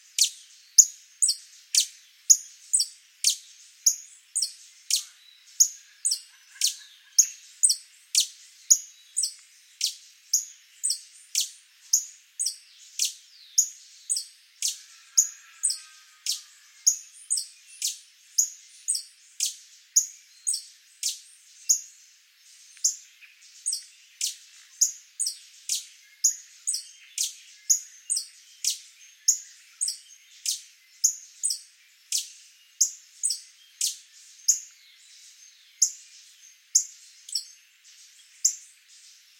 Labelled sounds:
Lazuline Sabrewing (Campylopterus falcatus)
- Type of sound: song
- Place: Manaure, Cesar, Colombia
- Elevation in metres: 1740
- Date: 2016-12-15 09:00